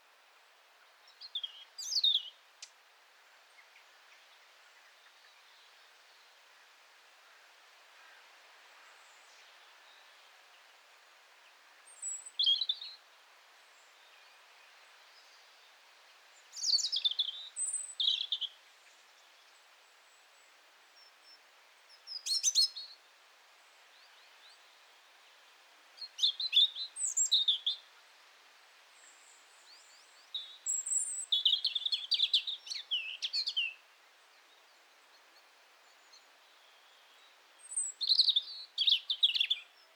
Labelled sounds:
European Robin (Erithacus rubecula)
- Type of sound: song